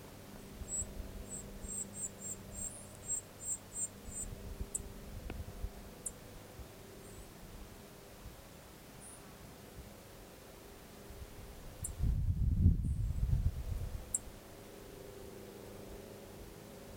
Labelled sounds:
Black-chinned Sparrow (Spizella atrogularis)
- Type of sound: call
- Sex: female, male
- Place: Arizona (near Oracle), Pinal County, Arizona, United States
- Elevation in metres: 1300
- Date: 2017-01-08 11:00
- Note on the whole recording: A male and female foraging on the ground within 4 meters of each other. Grassy slope with short Mimosa, Nolina, Quercus near a wash. When I used playback both birds popped up with curiosity. I only played the song once. Recording was not modified. Weather is in the mild upper 60 degrees f